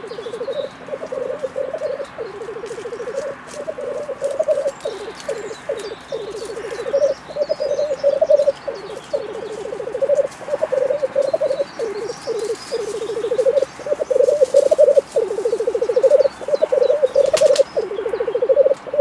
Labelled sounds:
Black Grouse (Lyrurus tetrix)
- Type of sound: song